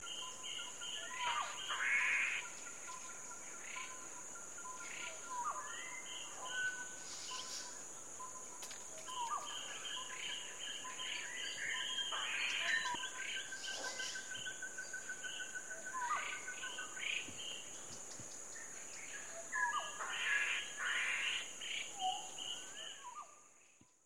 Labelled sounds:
Many-colored Bushshrike (Chlorophoneus multicolor)
- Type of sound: call
- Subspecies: multicolor
- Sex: female
- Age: adult
- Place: Forêt classée du Mont Tonkoui, Man, Montagnes District, Ivory Coast
- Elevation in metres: 1100
- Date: 2020-01-12 09:30